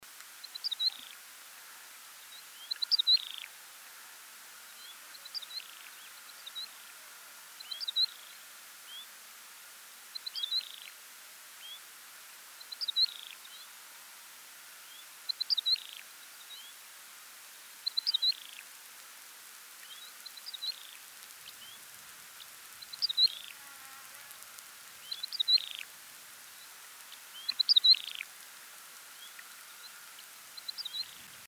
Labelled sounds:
Karoo Lark (Calendulauda albescens)
- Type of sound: song, song in flight
- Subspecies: karruensis
- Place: Tankwa Padstal area, Breede River DC, Cape Winelands, Western Cape, South Africa
- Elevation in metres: 500
- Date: 2019-10-21 10:25